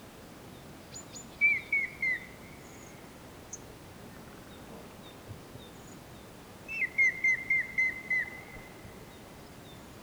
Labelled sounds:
Grey-headed Woodpecker (Picus canus)
- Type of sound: call
- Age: adult
- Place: Kõima, Pärnu City, Pärnu County, Estonia
- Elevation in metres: 30
- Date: 2024-03-19 08:00
- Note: Noise reduction